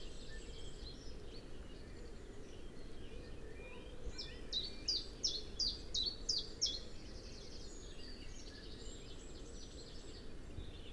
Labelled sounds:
Common Chiffchaff (Phylloscopus collybita)
- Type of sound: song